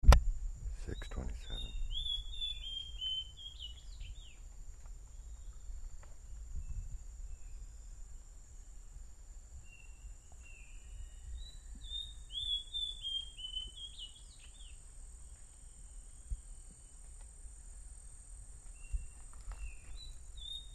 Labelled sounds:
Blue-black Grosbeak (Cyanoloxia cyanoides)
- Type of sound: song
- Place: Buenaventura (near San Cipriano), Buenaventura, Valle del Cauca, Colombia
- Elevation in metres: 80
- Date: 2018-07-18 06:30
- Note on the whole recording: Originally uploaded as ID unknown. San Cipriano along river